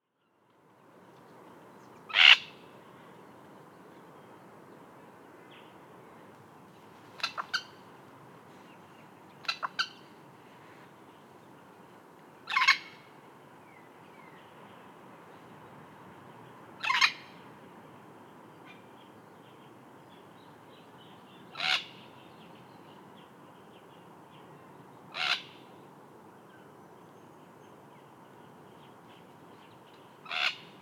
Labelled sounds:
Western Wattlebird (Anthochaera lunulata)
- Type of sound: call
- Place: Arpenteur Nature Reserve, Cheynes Beach, Western Australia, Australia
- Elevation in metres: 30
- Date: 2017-07-27 07:30